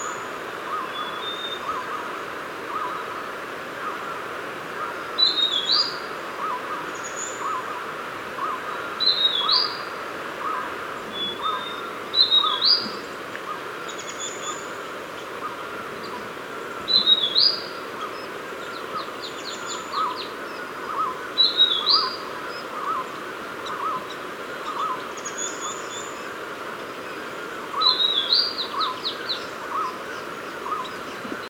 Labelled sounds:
Grey-headed Canary-flycatcher (Culicicapa ceylonensis)
- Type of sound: song